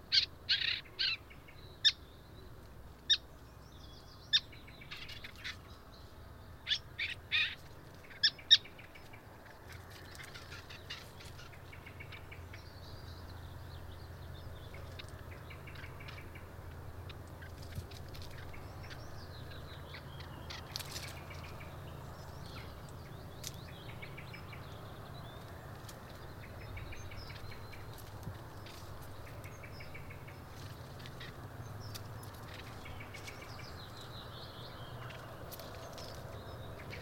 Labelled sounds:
Eurasian Reed Warbler (Acrocephalus scirpaceus)
- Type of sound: song